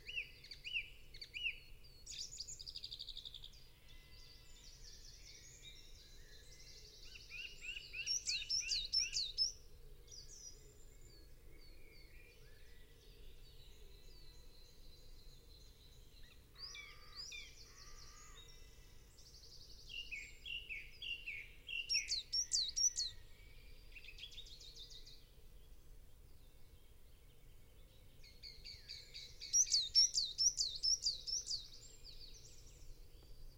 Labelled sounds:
Coal Tit (Periparus ater)
- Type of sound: song